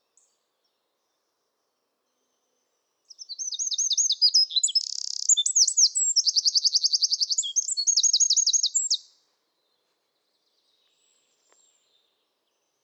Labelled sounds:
Eurasian Wren (Troglodytes troglodytes)
- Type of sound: song